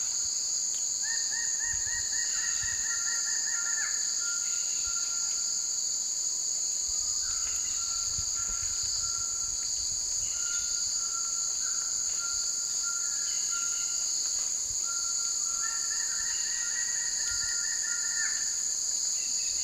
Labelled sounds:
Plain-winged Antshrike (Thamnophilus schistaceus)
- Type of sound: song
- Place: Manu Wildlife Centre, Madre de Dios, Peru
- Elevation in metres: 300
- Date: 2008-05-23 10:20